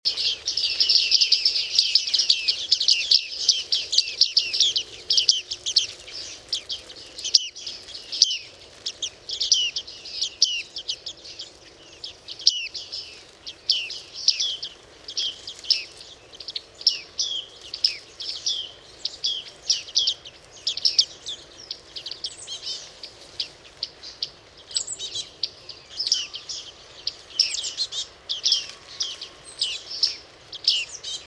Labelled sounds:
Bearded Reedling (Panurus biarmicus)
- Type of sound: call, flight call
- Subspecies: biarmicus
- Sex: male
- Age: adult
- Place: Uisge Tatha, Errol, Perth and Kinross, Scotland, United Kingdom
- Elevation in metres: 10
- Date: 2021-12-21 10:00
- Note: Flock in reedbed